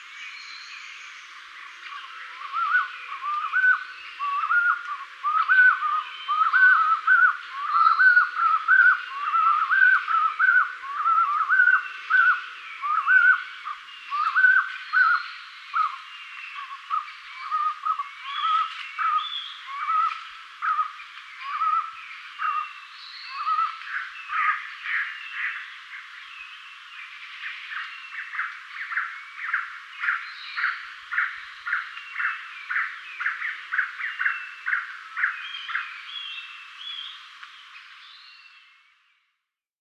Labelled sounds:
Collared Puffbird (Bucco capensis)
- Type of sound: song